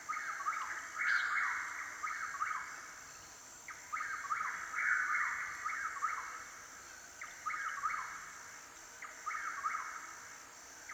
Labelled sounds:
Chuck-will's-widow (Antrostomus carolinensis)
- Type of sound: song